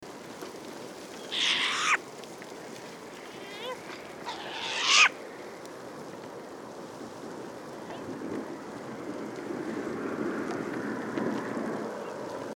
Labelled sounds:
Short-eared Owl (Asio flammeus)
- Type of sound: call
- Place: Uitkerkse polders, Blankenberge, West-Vlaanderen, Belgium
- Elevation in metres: 0
- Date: 2020-03-03
- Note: call of 2 clinching birds